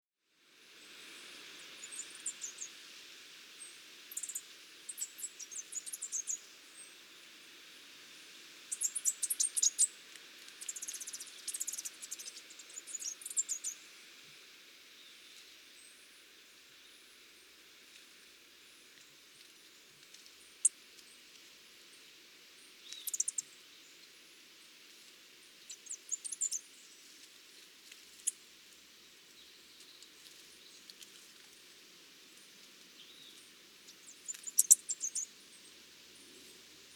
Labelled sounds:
Black-cheeked Warbler (Basileuterus melanogenys)
- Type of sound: subsong
- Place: Mirador de Quetzales, km70 Cerro de la Muerte, San José, Costa Rica
- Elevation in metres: 2750
- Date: 2010-03-18 09:50
- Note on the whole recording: (Background: Mountain Elaenia)